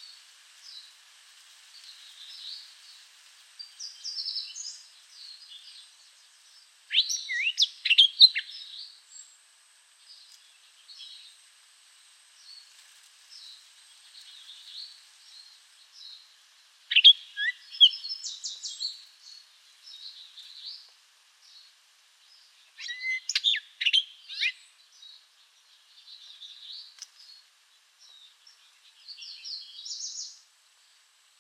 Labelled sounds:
Hooded Oriole (Icterus cucullatus)